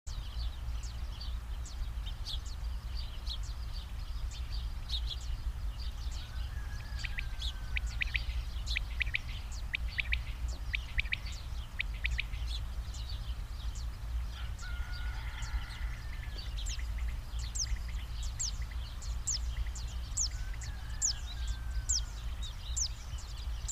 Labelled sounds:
Common Quail (Coturnix coturnix)
- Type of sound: song
- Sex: male
- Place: sidi moussa-oualidia, el jadida, marruecos, Morocco
- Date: 2017-06-20
- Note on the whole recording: En Marruecos aún se ven densidades de codorniz que ya no se encuentran en Europa Occidental desde hace décadas. El ecosistema es una zona de pequeñas parcelas cultivadas de modo tradicional y casi sin productos fitosanitarios. Allí se alternan plantaciones de tomate, alfalfa, cereal, calabaza, calabacín, judías, y las lindes entre campos son de cañas y algún que otro arbusto de ricino